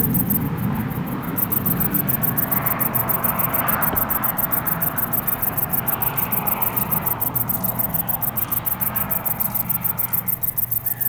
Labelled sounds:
Sepia Bush-cricket (Sepiana sepium)
- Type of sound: calling song